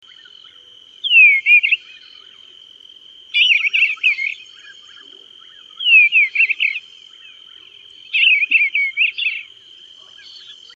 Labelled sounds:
Eastern Bluebird (Sialia sialis)
- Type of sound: song
- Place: Aiken Gopher Tortoise HP, SC, United States
- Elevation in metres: 100
- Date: 2005-06-18